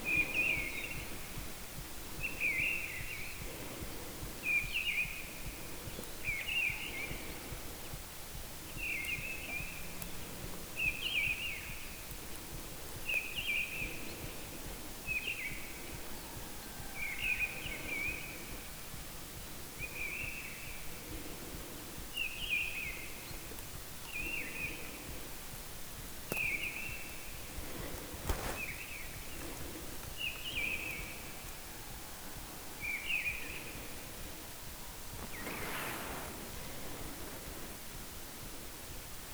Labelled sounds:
Mistle Thrush (Turdus viscivorus)